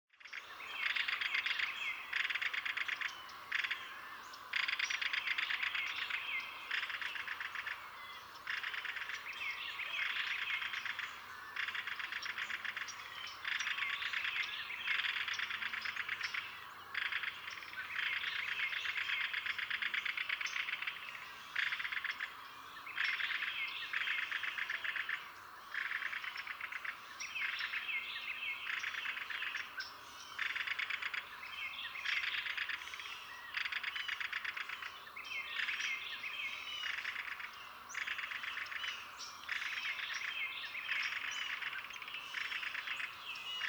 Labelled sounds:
Belted Kingfisher (Megaceryle alcyon)
- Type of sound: call, flight call
- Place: Pine Island Conservation Area, Merritt Island, Florida, United States
- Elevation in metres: 0
- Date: 2014-01-28 08:12
- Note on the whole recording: flight call at end, with two birds in chase; three Belted Kingfishers present close together on mangroves over canal through most of recording